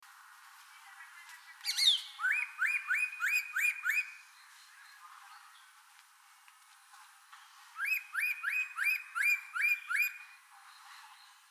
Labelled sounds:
White-bellied Drongo (Dicrurus caerulescens)
- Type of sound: call, song
- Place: Aldona, North Goa, Goa, India
- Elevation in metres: 0
- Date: 2012-11-26 18:10